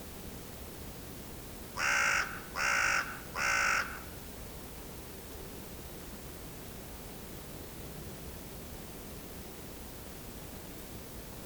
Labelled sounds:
Carrion Crow (Corvus corone)
- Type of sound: nocturnal flight call
- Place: Chavenay, Yvelines, Île-de-France, France
- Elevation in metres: 80
- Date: 2020-04-01 03:00